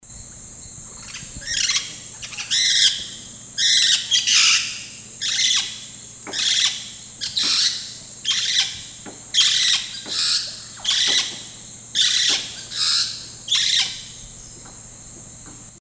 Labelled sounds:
Short-tailed Parrot (Graydidascalus brachyurus)
- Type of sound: call, flight call
- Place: Explorama Lodge, Loreto, Peru
- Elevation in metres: 100
- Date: 2008-11-24 08:00